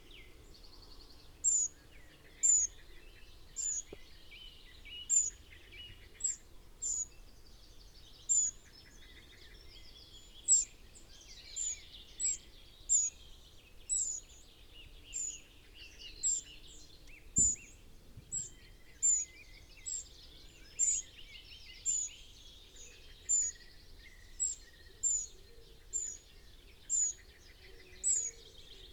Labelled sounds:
Eurasian Wren (Troglodytes troglodytes)
- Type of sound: call
- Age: juvenile
- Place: Ryedale District (near West Lutton), North Yorkshire, England, United Kingdom
- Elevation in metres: 100
- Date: 2015-06-26 06:50
- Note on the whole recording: Wren fledgling calls ... not filtered ... parabolic